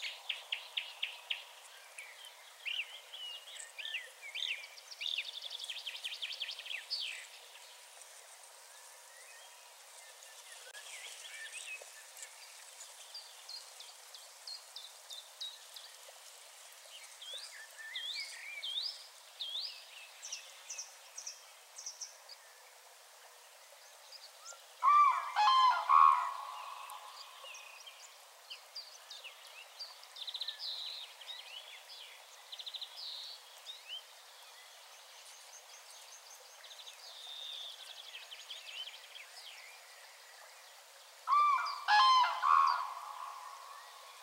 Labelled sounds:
Common Crane (Grus grus)
- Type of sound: call